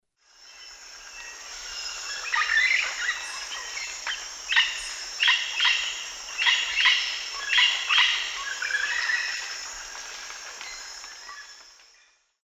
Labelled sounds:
Red-lored Amazon (Amazona autumnalis)
- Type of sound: call
- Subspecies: salvini
- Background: Pallid Dove (Leptotila pallida)
- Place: Esmeraldas: La Pampa near Cayapas-Mataje Ecological Reserve, Ecuador
- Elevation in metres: 5
- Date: 1999-12-15